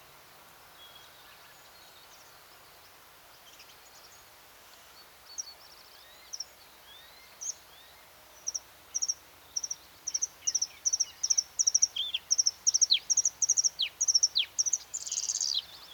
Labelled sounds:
Bluethroat (Luscinia svecica)
- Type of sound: song